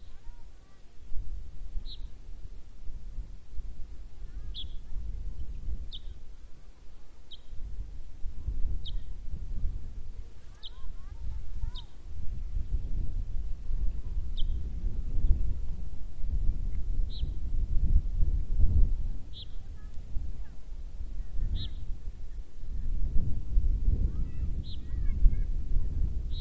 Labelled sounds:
Black-crowned Sparrow-Lark (Eremopterix nigriceps)
- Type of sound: call